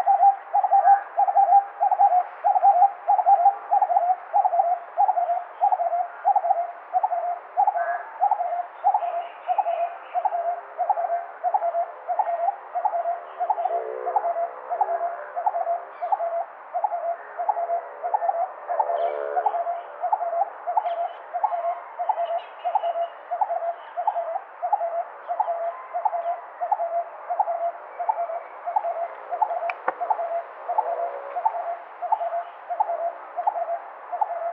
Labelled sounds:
Vinaceous Dove (Streptopelia vinacea)
- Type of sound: song